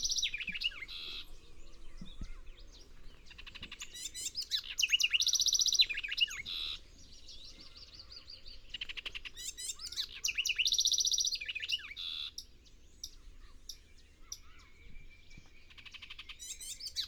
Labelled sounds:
House Wren (Troglodytes aedon)